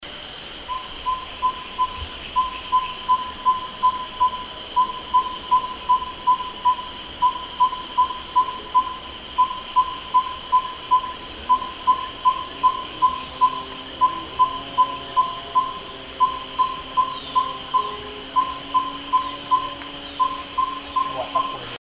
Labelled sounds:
Yellow-rumped Tinkerbird (Pogoniulus bilineatus)
- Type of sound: song
- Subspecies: leucolaimus
- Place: Mount Cameroon, Cameroon
- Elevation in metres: 1300
- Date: 2012-03-27